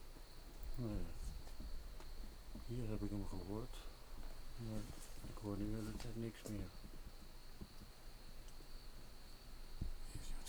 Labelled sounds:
Italian Ornate Bush-cricket (Metaplastes pulchripennis)
- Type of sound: calling song